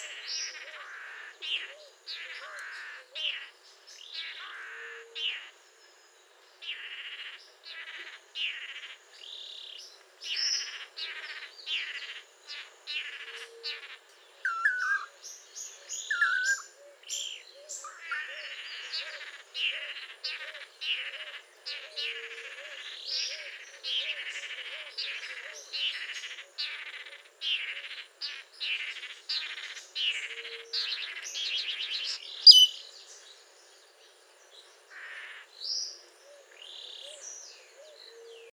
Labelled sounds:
Lance-tailed Manakin (Chiroxiphia lanceolata)